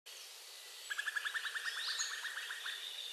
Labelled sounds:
Common Cuckoo (Cuculus canorus)
- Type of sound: call
- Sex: female
- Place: arroyo algarbe, hinojos, huelva, andalucía, Spain
- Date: 2016-05-16
- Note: Grabado en un pinar cerca de un arroyo con un gran zarzal